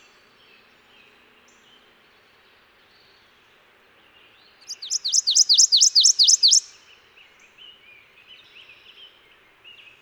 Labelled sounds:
Prothonotary Warbler (Protonotaria citrea)
- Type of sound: song